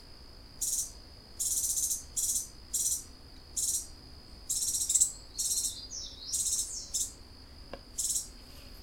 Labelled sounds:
Pallid Spinetail (Cranioleuca pallida)
- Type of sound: song
- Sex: female, male
- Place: Botucatu, São Paulo, Brazil
- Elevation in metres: 850
- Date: 2019-03-11 09:00